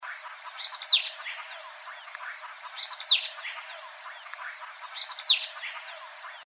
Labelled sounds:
White-lored Euphonia (Euphonia chrysopasta)
- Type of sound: song
- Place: Vereda Santa Rita, Piamonte, Cauca, Colombia
- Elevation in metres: 300
- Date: 2020-08-08 09:00